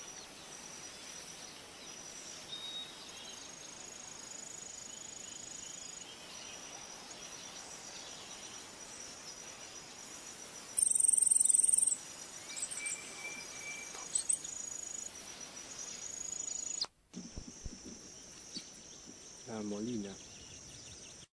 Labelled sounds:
Yellow-faced Grassquit (Tiaris olivaceus)
- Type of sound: song